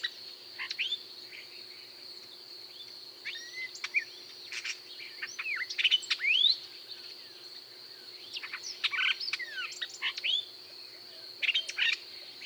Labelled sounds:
Hooded Oriole (Icterus cucullatus)
- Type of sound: dawn song